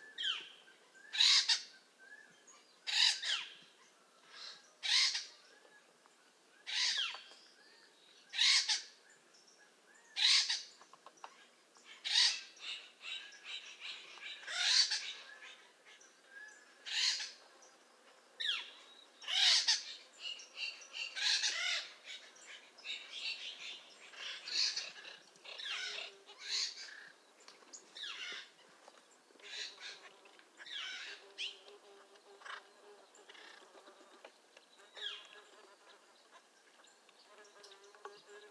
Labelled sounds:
Acorn Woodpecker (Melanerpes formicivorus)
- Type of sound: call